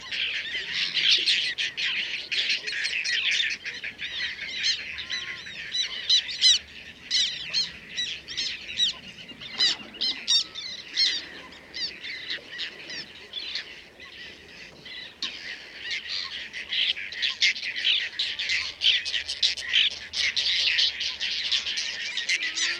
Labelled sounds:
White-winged Tern (Chlidonias leucopterus)
- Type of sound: flight call
- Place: Saint-Joachim, Loire-Atlantique, Pays de la Loire, France
- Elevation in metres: 0
- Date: 2019-06-09 00:00